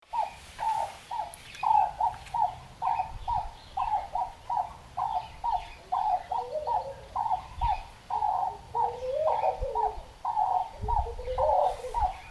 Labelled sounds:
Ring-necked Dove (Streptopelia capicola)
- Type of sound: call
- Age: adult
- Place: Fleurdal, Bloemfontein, Free State, South Africa
- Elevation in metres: 1400
- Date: 2020-05-18 11:00